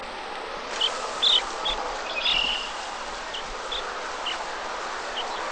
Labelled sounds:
Pectoral Sandpiper (Calidris melanotos)
- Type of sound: call
- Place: Moffett River Bottoms, OK, United States
- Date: 1998-04-24 07:00
- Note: ID certainty 100%. (Archiv. tape 72 side B track 38 seq. B)